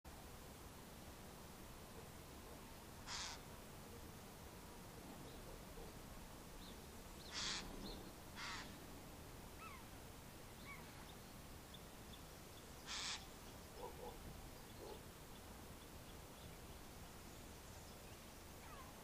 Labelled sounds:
Eurasian Jay (Garrulus glandarius)
- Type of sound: call
- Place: rivera del huéznar, sierra norte, sevilla, andalucía, Spain
- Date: 2015-01-16